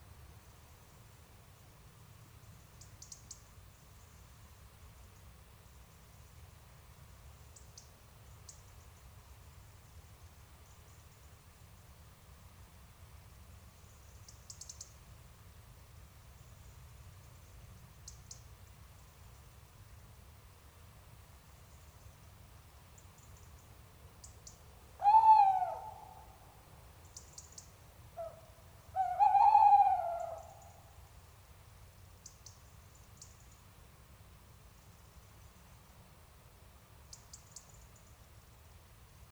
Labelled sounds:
Tawny Owl (Strix aluco)
- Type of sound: song